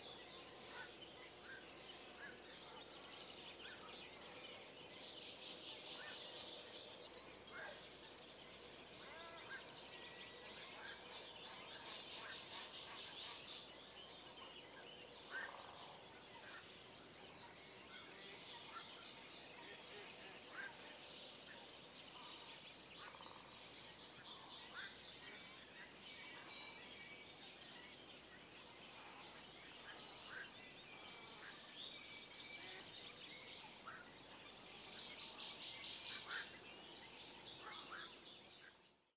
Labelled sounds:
Black-crowned Night Heron (Nycticorax nycticorax)
- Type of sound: flight call